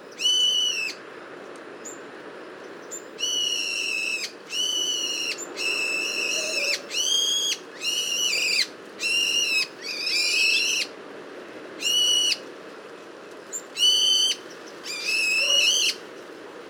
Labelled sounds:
Brown-eared Bulbul (Hypsipetes amaurotis)
- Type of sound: call